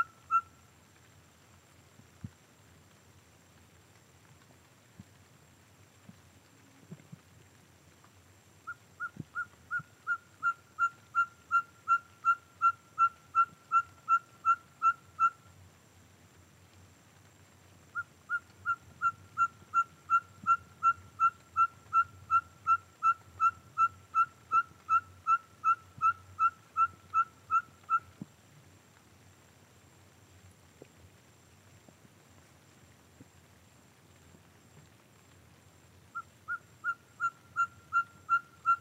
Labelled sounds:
Ferruginous Pygmy Owl (Glaucidium brasilianum)
- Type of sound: song